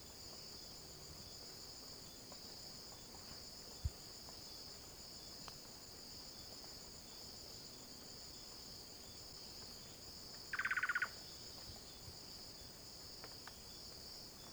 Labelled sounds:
Bay Wren (Cantorchilus nigricapillus)
- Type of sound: song